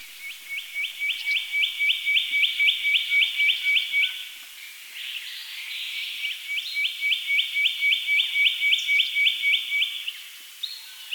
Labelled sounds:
Spotted Quail-thrush (Cinclosoma punctatum)
- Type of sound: song
- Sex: male
- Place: Capertee Valley, NSW, Australia
- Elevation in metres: 400
- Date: 2016-10-30 08:30
- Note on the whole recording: Long continuous repeated sequence